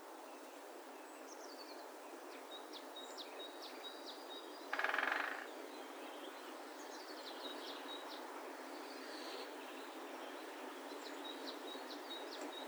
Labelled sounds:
Lesser Spotted Woodpecker (Dryobates minor)
- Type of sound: drumming